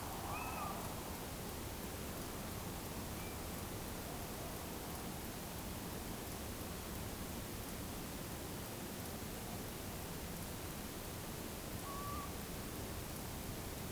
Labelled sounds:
Little Owl (Athene noctua)